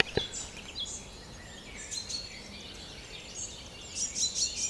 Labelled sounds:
Spotted Flycatcher (Muscicapa striata)
- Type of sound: song
- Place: Kalmthout, Antwerpen, Vlaanderen, Belgium
- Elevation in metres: 20
- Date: 2018-05-06 00:00